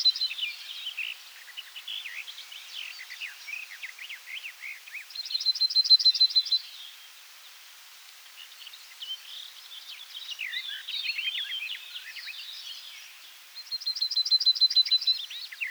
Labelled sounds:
Cirl Bunting (Emberiza cirlus)
- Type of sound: song